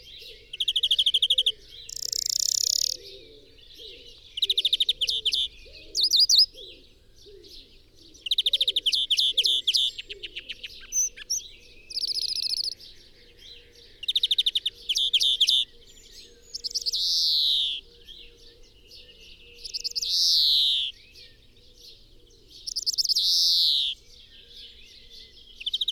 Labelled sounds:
European Greenfinch (Chloris chloris)
- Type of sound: call